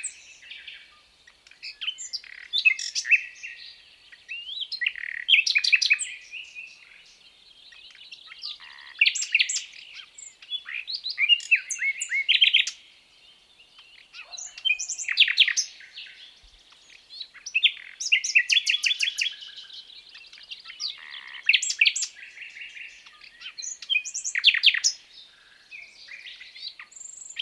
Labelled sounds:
Common Nightingale (Luscinia megarhynchos)
- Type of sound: song